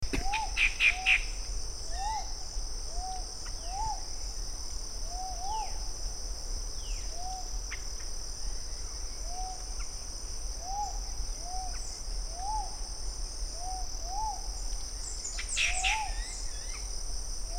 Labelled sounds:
Sultan's Cuckoo-Dove (Macropygia doreya)
- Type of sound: song
- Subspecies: albicapilla
- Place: North Moluccas, Indonesia
- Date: 2009-06-04 00:00
- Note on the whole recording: Already uploaded on Project Avocet as AV12891